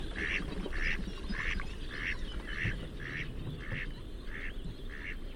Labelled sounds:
Meller's Duck (Anas melleri)
- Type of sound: call
- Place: Bealanana, Bealanana, Mahajanga, Madagascar
- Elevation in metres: 1200
- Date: 2017-11-12 09:00